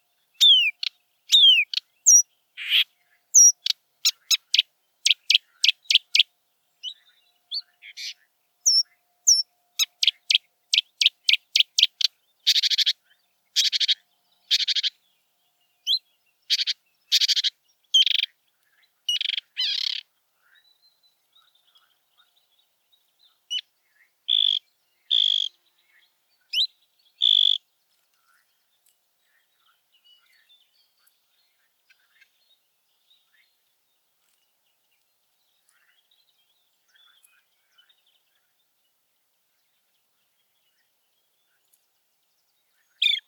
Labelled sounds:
Marsh Warbler (Acrocephalus palustris)
- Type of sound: song